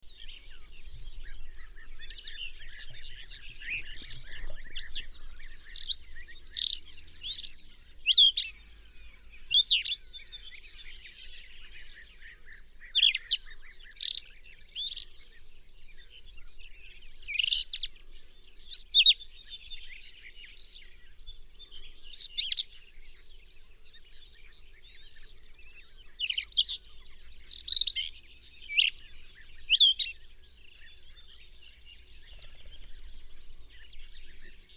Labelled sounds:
Rufous-tailed Scrub Robin (Cercotrichas galactotes)
- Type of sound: song
- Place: Kakheti, Georgia
- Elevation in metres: 360
- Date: 2009-06-01 08:30